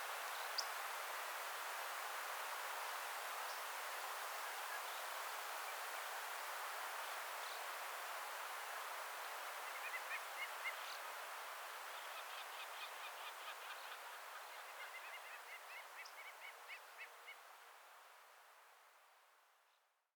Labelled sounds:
Chilean Swallow (Tachycineta leucopyga)
- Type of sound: call